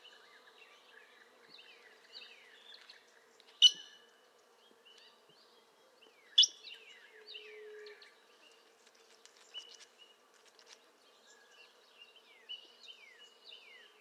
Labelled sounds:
Streak-backed Oriole (Icterus pustulatus)